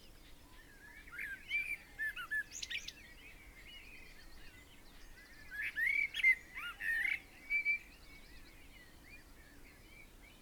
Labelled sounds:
Common Blackbird (Turdus merula)